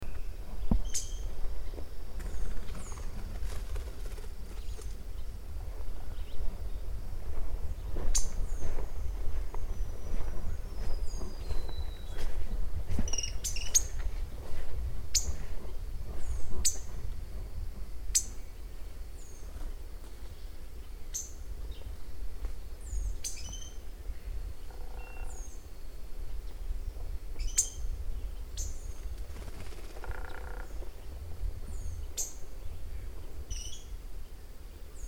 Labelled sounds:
Magpie Tanager (Cissopis leverianus)
- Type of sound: song
- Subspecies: major
- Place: Forestal Belga (Cruce Caballero), San Pedro, Misiones, Argentina
- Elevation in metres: 420
- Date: 2019-10-21 10:00
- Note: BLL538-21 "AVES ARGENTINAS/AOP Inventario Fauna"